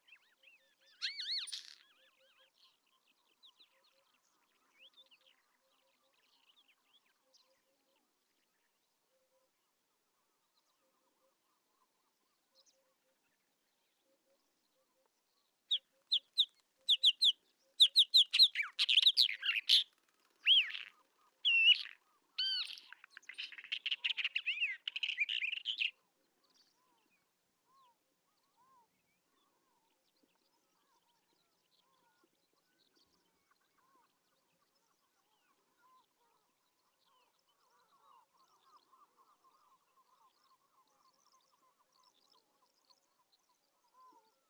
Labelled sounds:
Isabelline Wheatear (Oenanthe isabellina)
- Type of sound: song